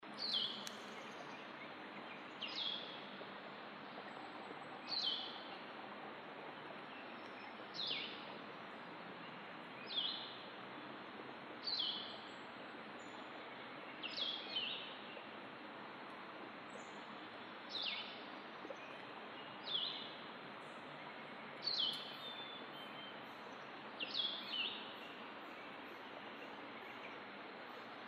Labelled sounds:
Blue-headed Vireo (Vireo solitarius)
- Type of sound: song
- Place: Caroline (near Brooktondale), Tompkins County, New York, United States
- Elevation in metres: 380
- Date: 2020-05-02 08:30